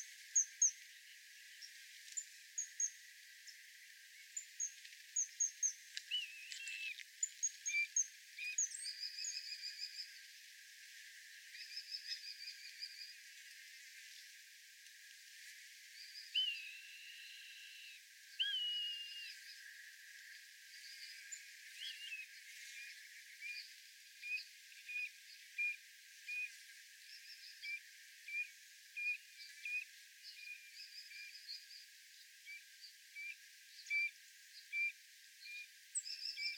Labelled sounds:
Swainson's Hawk (Buteo swainsoni)
- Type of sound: call